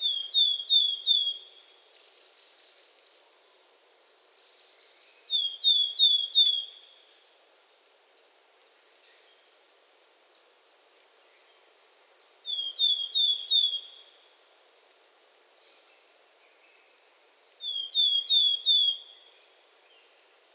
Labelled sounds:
Willow Tit (Poecile montanus)
- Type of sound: song